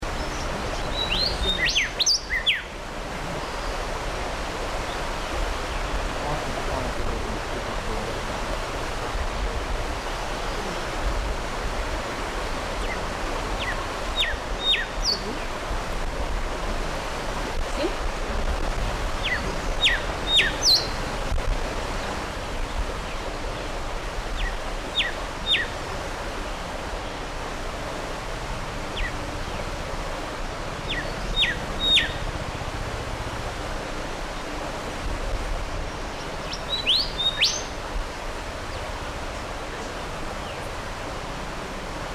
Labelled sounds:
Black-headed Whistler (Pachycephala monacha)
- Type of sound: song
- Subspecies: lugubris
- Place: "Ambua Lodge" area, Southern Highlands Province, Papua New Guinea
- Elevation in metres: 1880
- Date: 1996-08-12
- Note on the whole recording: Reference: NG5: 5:20-7:30